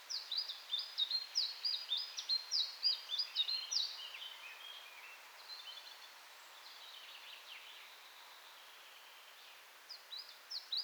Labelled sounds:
Common Chiffchaff (Phylloscopus collybita)
- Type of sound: song